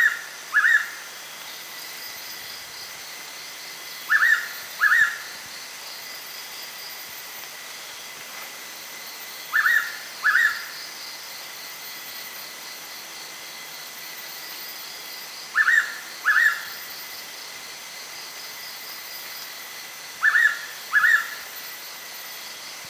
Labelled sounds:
Blue-winged Pitta (Pitta moluccensis)
- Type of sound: song